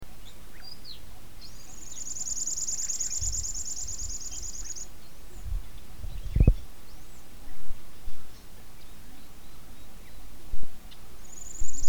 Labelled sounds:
Jerdon's Bush Lark (Mirafra affinis)
- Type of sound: song
- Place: Masinagudi, Tamil Nadu, India
- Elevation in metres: 950
- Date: 2010-01-24